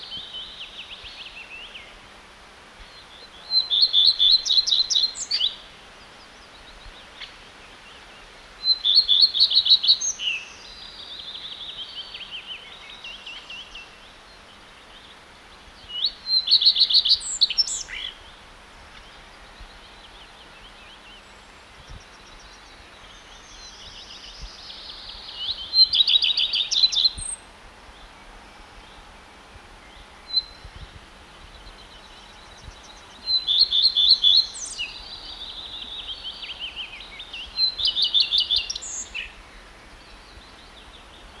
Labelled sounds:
Common Redstart (Phoenicurus phoenicurus)
- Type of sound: song
- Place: Tjörn Municipality, Västra Götaland County, Sweden
- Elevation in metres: 30
- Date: 2018-05-31 17:00